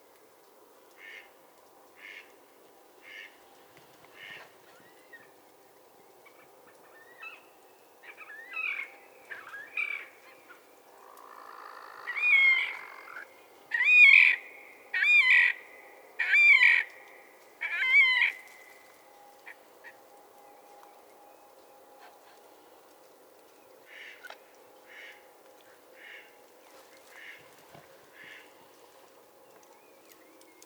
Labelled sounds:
Horned Grebe (Podiceps auritus)